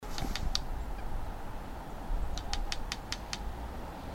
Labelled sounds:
White-breasted Nuthatch (Sitta carolinensis)
- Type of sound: drumming
- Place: Beaudette Park, Oakland County, Michigan, United States
- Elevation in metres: 280
- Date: 2016-01-08 14:00